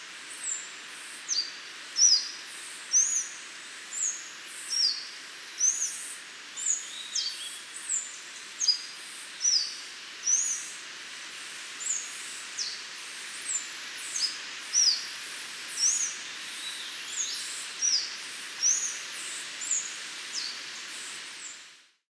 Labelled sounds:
White-naped Brushfinch (Atlapetes albinucha)
- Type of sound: song